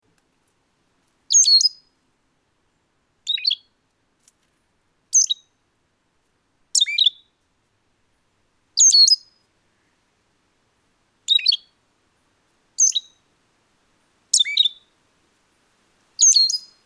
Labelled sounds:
Large-footed Finch (Pezopetes capitalis)
- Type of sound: song
- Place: Parque Nacional Tapanti, La Esperanza entrance, Cartago, Costa Rica
- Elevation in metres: 2600
- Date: 2011-02-09 06:20